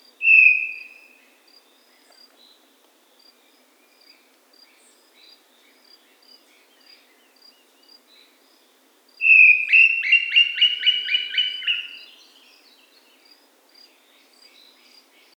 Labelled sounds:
Brown Tinamou (Crypturellus obsoletus)
- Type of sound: song